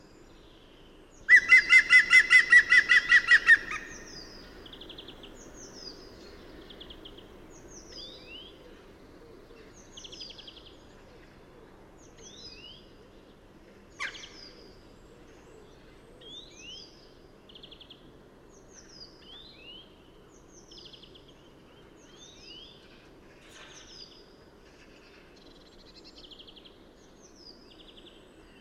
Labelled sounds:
European Green Woodpecker (Picus viridis)
- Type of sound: song
- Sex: male
- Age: adult
- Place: Karlshamn, Karlshamn Municipality, Blekinge län, Sweden
- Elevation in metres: 20
- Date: 2021-03-27 08:00